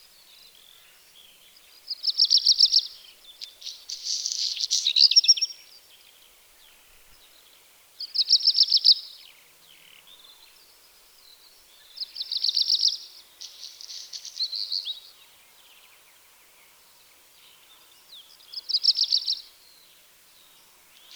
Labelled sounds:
Black Redstart (Phoenicurus ochruros)
- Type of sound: song